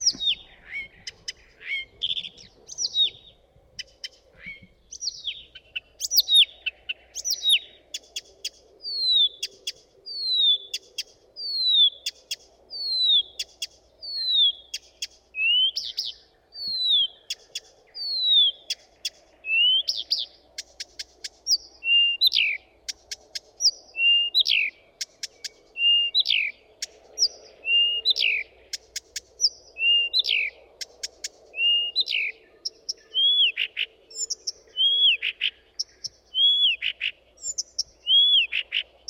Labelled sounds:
Blyth's Reed Warbler (Acrocephalus dumetorum)
- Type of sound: song
- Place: Tierp Municipality, Uppsala County, Sweden
- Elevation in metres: 40
- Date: 2022-06-10 02:00